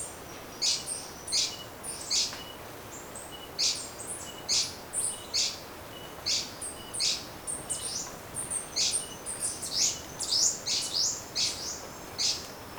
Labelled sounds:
White-whiskered Hermit (Phaethornis yaruqui)
- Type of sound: song